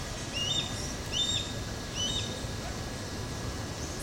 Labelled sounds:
Harris's Hawk (Parabuteo unicinctus)
- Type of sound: song
- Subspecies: unicinctus
- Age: juvenile
- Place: Campo de São Bento, Niterói, Rio de Janeiro, Brazil
- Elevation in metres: 20
- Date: 2018-07-08 07:30
- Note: Urban park